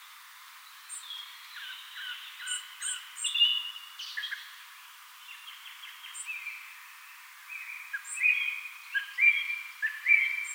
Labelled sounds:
Song Thrush (Turdus philomelos)